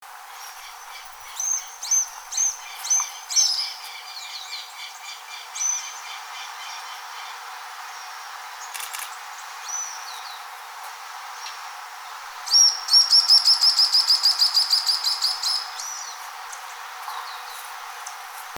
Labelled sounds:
Social Flycatcher (Myiozetetes similis)
- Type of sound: call, song
- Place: Monte Alegre, Telêmaco Borba, Paraná, Brazil
- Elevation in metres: 850
- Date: 2014-07-17 16:00
- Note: FCF01108 - Fonoteca Casa da Floresta